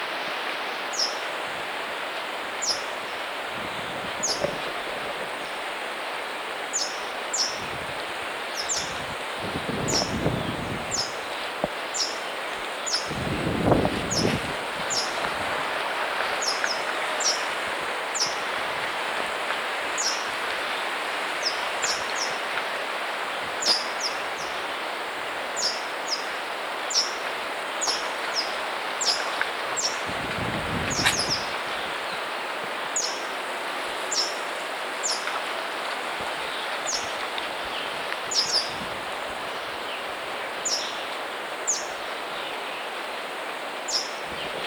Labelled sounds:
Moluccan Starling (Aplonis mysolensis)
- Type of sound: call
- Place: Kali Batu Putih, Halmahera, Indonesia
- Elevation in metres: 90
- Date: 1997-07-29